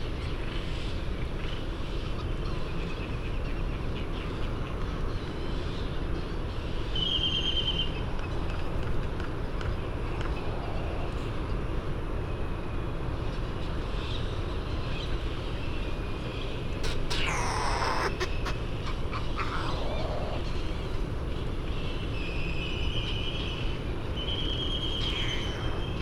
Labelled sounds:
Laysan Albatross (Phoebastria immutabilis)
- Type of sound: call